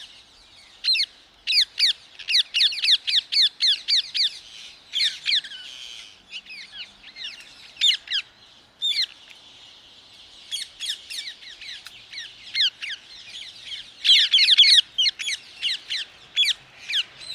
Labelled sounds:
Rose-ringed Parakeet (Psittacula krameri)
- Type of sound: call